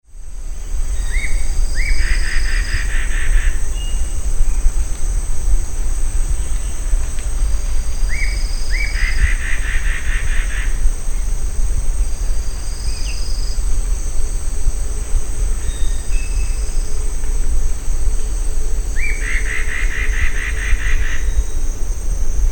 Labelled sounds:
Pearly Antshrike (Megastictus margaritatus)
- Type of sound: song
- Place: Allpahuayo-Mishana Reserve, Loreto, Peru
- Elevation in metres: 120
- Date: 2008-12-23 10:15